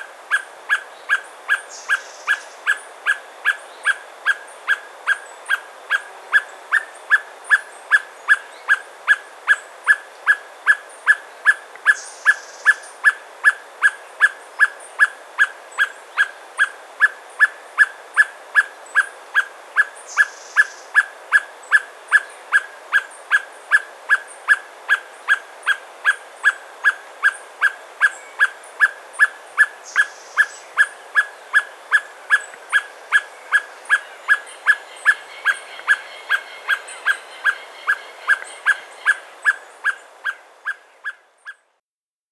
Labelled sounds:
Blackish Tapaculo (Scytalopus latrans)